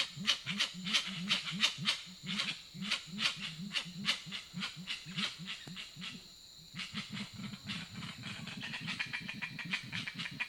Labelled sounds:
Grey-winged Trumpeter (Psophia crepitans)